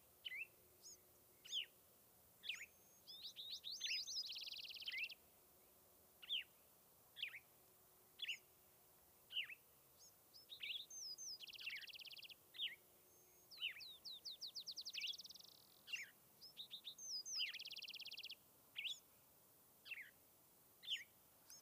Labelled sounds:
Grey Vireo (Vireo vicinior)
- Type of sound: song